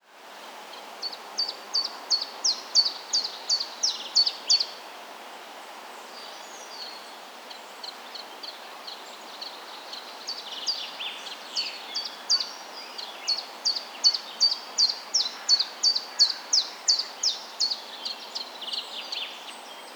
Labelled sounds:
Common Chiffchaff (Phylloscopus collybita)
- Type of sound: song
- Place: Gemeinde Schlins (near Schlins), Feldkirch, Vorarlberg, Austria
- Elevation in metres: 550
- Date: 2021-06-25 14:00